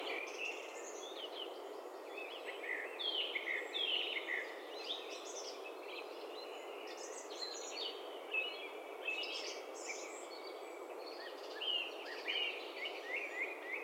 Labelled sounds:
Song Thrush (Turdus philomelos)
- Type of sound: song
- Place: Augsburg, Augsburger Stadtwald, Haunstetter Geräumt -dohei, Germany
- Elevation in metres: 500
- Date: 2016-06-24 04:00
- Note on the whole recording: "a lot of ST .. in early morning" -- in mixed forest -- sound was trapped